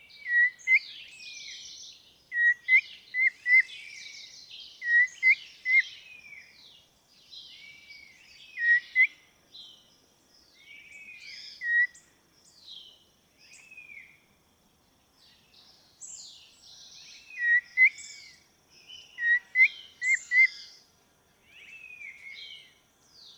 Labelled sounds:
Audubon's Oriole (Icterus graduacauda)